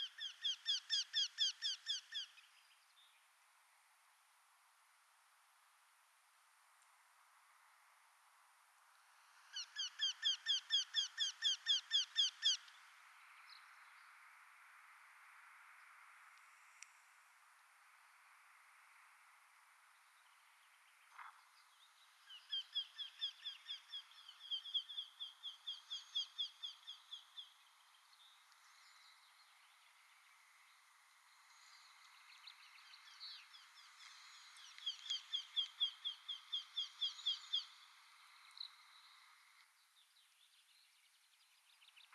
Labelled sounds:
Eurasian Wryneck (Jynx torquilla)
- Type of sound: song